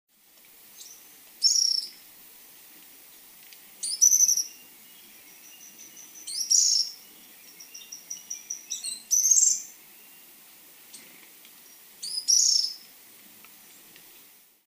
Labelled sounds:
Bronze-olive Pygmy Tyrant (Pseudotriccus pelzelni)
- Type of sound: begging call
- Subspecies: annectens
- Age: juvenile
- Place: Esmeraldas: San Vicente Alto, Cordillera de Lachas, Cotacachi-Cayapas Ecological Reserve, Ecuador
- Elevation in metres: 1750